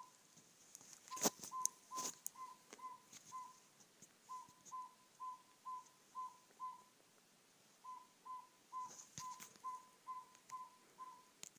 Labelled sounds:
Unspotted Saw-whet Owl (Aegolius ridgwayi)
- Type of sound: call